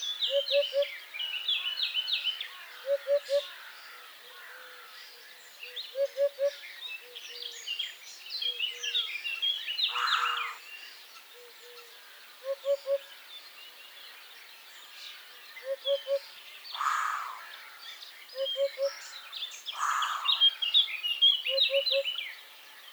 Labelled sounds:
Eurasian Hoopoe (Upupa epops)